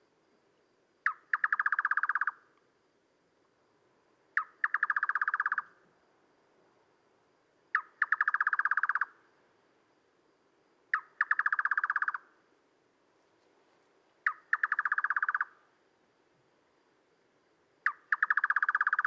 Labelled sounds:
Madagascar Nightjar (Caprimulgus madagascariensis)
- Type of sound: song